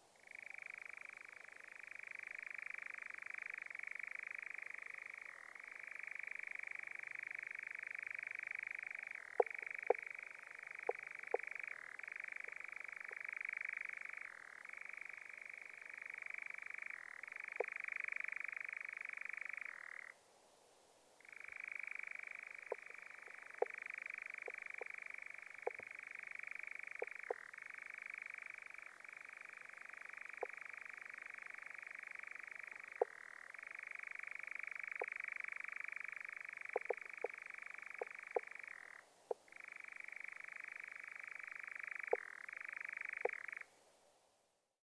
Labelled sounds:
European Nightjar (Caprimulgus europaeus)
- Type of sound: song